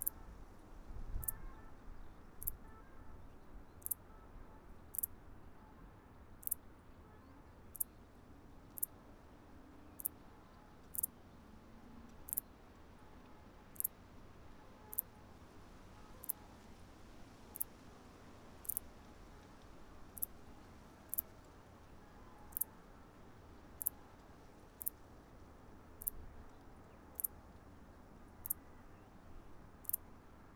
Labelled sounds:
Perez's Saddle Bush-cricke (Parasteropleurus perezii)
- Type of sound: calling song